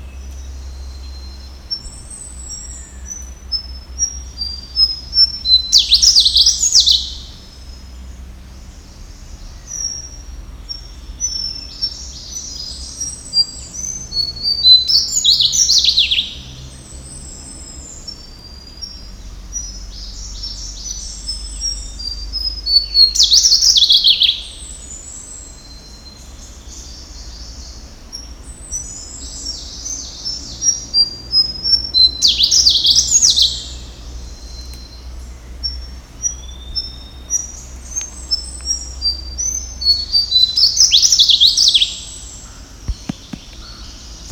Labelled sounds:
Slaty-bellied Tesia (Tesia olivea)
- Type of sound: song